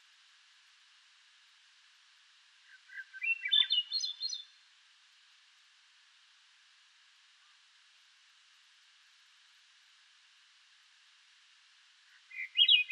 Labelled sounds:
Swainson's Thrush (Catharus ustulatus)
- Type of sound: song